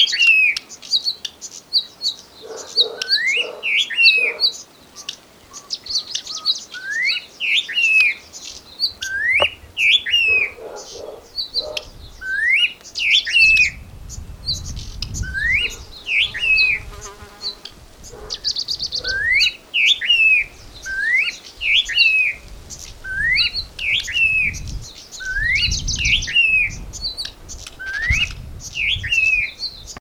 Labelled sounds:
Plain Laughingthrush (Pterorhinus davidi)
- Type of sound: song